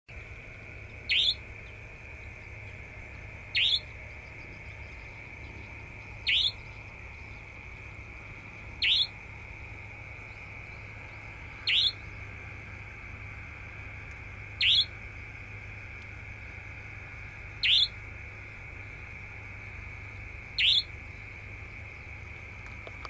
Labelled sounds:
Savanna Nightjar (Caprimulgus affinis)
- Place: Sekinchan, Selangor, Malaysia
- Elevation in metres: 10
- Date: 2020-10-30 20:30